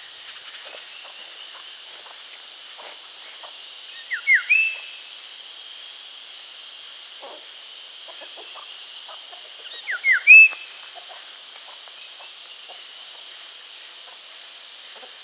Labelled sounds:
Common Iora (Aegithina tiphia)
- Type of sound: song